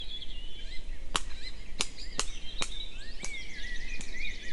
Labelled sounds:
European Nightjar (Caprimulgus europaeus)
- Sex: male
- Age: adult
- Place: Bishops Wood, near Chipnall, Shropshire/Staffordshire, England, United Kingdom
- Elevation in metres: 140
- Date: 2020-05-30 04:00